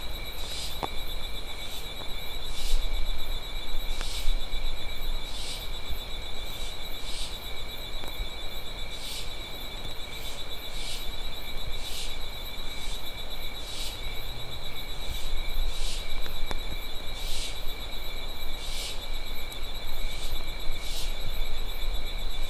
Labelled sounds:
American Barn Owl (Tyto furcata)
- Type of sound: begging call
- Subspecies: tuidara
- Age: juvenile
- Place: Itamonte, Itamonte, Minas Gerais, Brazil
- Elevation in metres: 1500
- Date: 2019-10-19 20:15